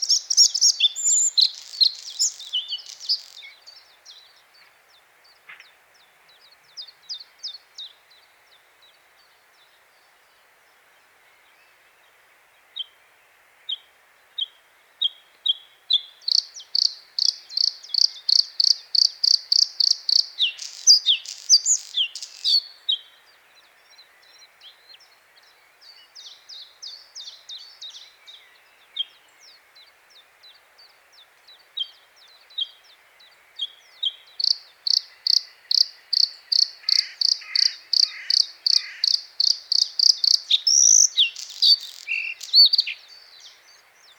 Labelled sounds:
Bluethroat (Luscinia svecica)
- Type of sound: song